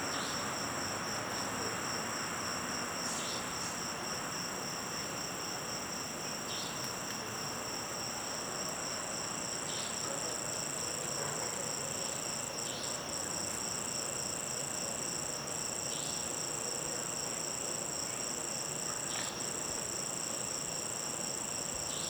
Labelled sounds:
Collared Scops Owl (Otus lettia)
- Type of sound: begging call